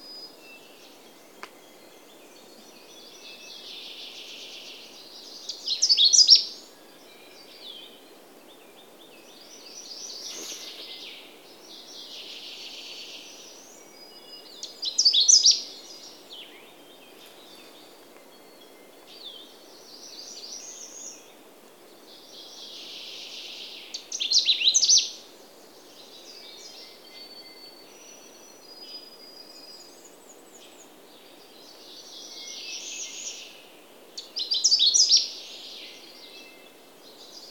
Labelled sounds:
Canada Warbler (Cardellina canadensis)
- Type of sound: song